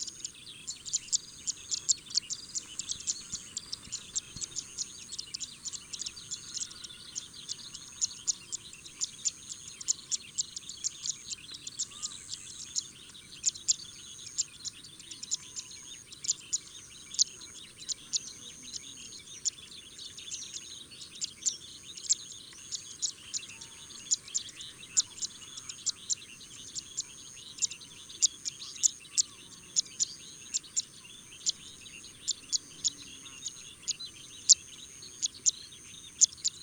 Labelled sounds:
Paddyfield Pipit (Anthus rufulus)
- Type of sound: song